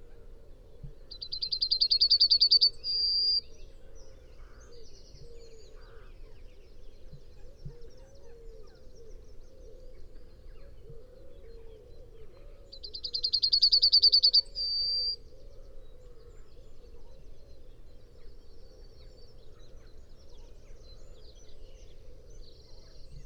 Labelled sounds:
Yellowhammer (Emberiza citrinella)
- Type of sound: song